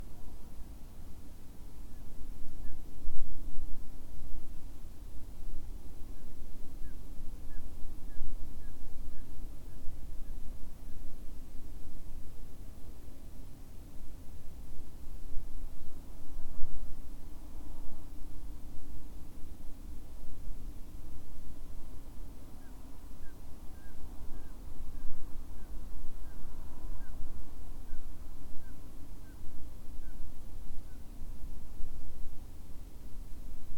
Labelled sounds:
Common Scoter (Melanitta nigra)
- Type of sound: nocturnal flight call
- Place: Great Britain (near Skelmanthorpe), West Yorkshire, England, United Kingdom
- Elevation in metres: 160
- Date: 2021-04-04 03:05